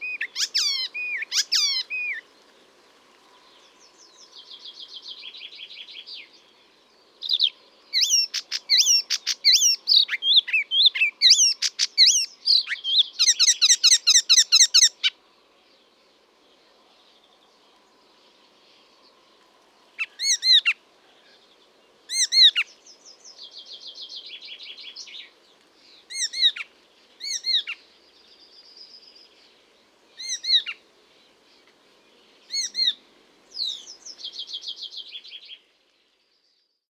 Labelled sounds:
Icterine Warbler (Hippolais icterina)
- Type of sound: song